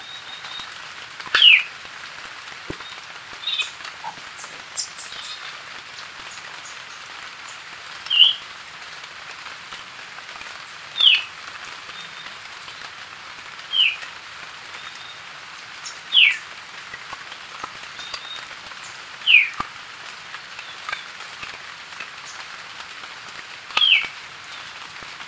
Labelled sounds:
Veery (Catharus fuscescens)
- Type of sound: song
- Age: adult
- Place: Aparecida de Goiânia, Goiás - Serra das areias, Brazil
- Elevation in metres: 1000
- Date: 2020-12-23 7:24